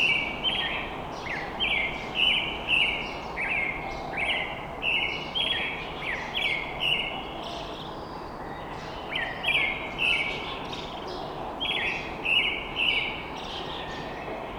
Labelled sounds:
Pale Thrush (Turdus pallidus)